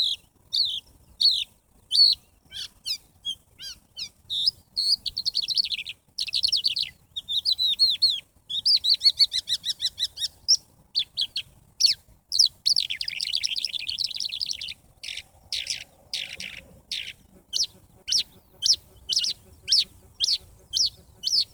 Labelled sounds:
Mediterranean Short-toed Lark (Alaudala rufescens)
- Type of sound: song